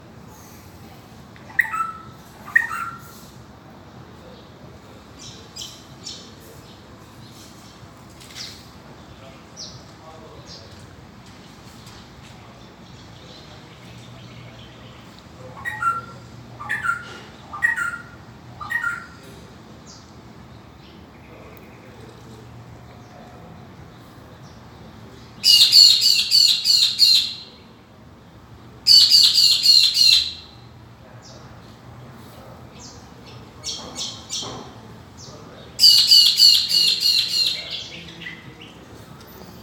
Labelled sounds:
Magpie-lark (Grallina cyanoleuca)
- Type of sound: song
- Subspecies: neglecta
- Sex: female
- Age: adult
- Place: Charles Darwin University, Darwin Municipality, Northern Territory, Australia
- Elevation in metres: 10
- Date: 2021-08-26 10:20
- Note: female vocalising while searching under tables at an outdoor cafe